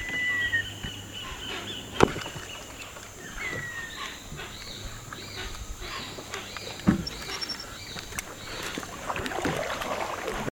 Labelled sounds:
Hoatzin (Opisthocomus hoazin)
- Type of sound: song